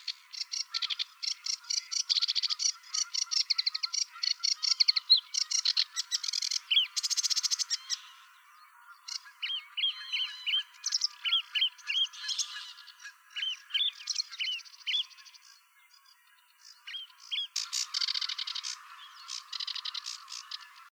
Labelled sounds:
Sedge Warbler (Acrocephalus schoenobaenus)
- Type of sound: song